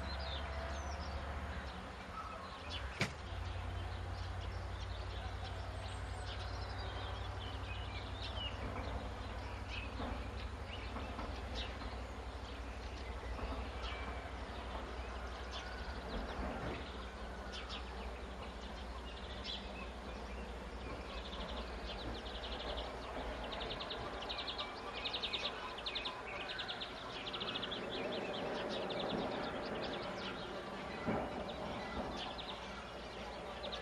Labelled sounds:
Song Thrush (Turdus philomelos)
- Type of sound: song